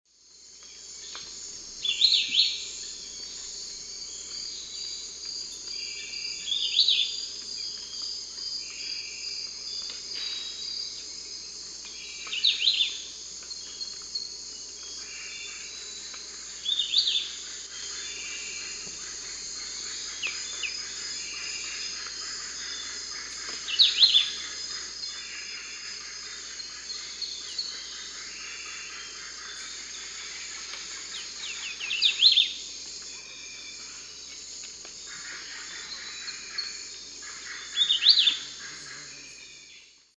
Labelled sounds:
Dusky-capped Greenlet (Pachysylvia hypoxantha)
- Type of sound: song
- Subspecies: fuscicapillus
- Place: Sucumbíos: 'Sacha Lodge', n bank Río Napo, Ecuador
- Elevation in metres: 220